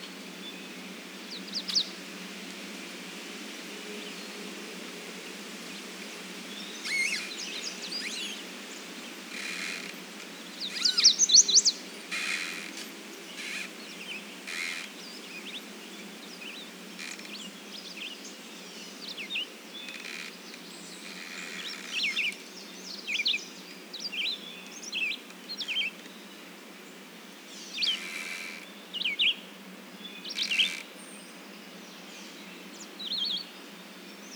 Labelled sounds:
Chestnut-sided Warbler (Setophaga pensylvanica)
- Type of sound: song